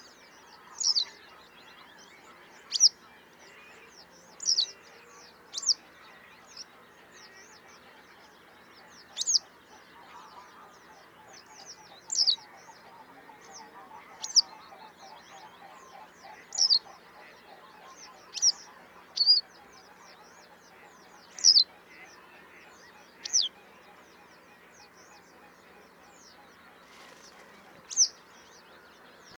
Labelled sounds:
Western Yellow Wagtail (Motacilla flava)
- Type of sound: Call